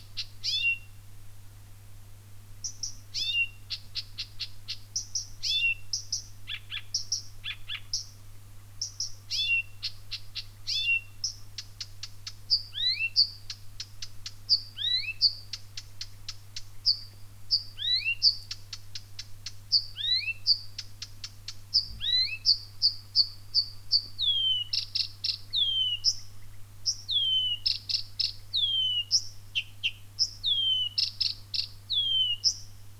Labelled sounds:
Blyth's Reed Warbler (Acrocephalus dumetorum)
- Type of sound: song